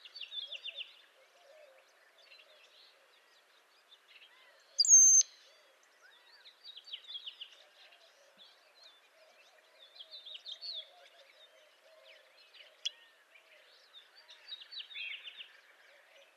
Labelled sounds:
Brown-headed Cowbird (Molothrus ater)